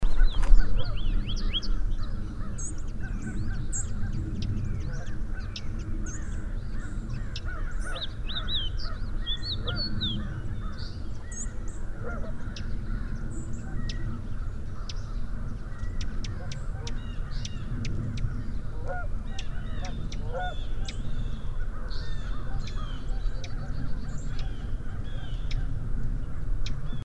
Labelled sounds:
Red Fox Sparrow (Passerella iliaca)
- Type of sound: call, song
- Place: Oxford, Lafayette County, Mississippi, United States
- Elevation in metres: 90
- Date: 2015-11-19 09:00
- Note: Natural sound. State waterfowl refuge along the margins of USACE flood control reservoir. Strip along the lake margins ~1km wide of moist soil grassland with mix of forbs, native warm season grasses (Andropogon, Schyzachyrium, Eragrostis, Aristida, etc.), and some sparse woody vegetation (Cephalanthus, Quercus saplings, etc.) bounded by oak hickory forest and, in places, pine plantation. Three or four shallow waterfowl impoundments partially flooded in the winter. No edits. Fostex FR-2 digital recorder with Sennheiser microphone and Telinga pro 22" parabolic reflector